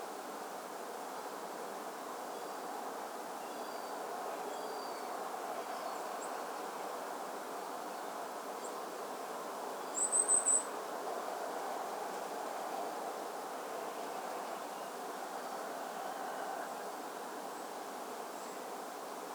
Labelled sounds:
Goldcrest (Regulus regulus)
- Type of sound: call